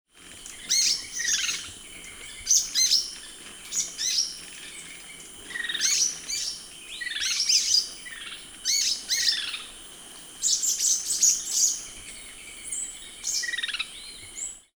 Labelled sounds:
Yellow-bellied Dacnis (Dacnis flaviventer)
- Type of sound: call
- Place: Cristalino Jungle Lodge, MT, Brazil
- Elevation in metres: 200
- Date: 2011-08-18 17:10
- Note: In large mixed flock, birds agitated by presence of White-browed Hawk